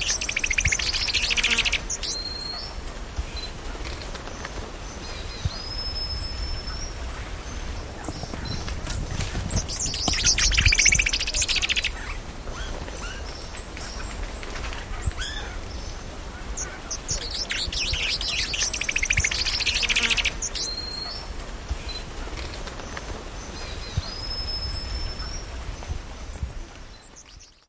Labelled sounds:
Tepui Brushfinch (Atlapetes personatus)
- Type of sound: call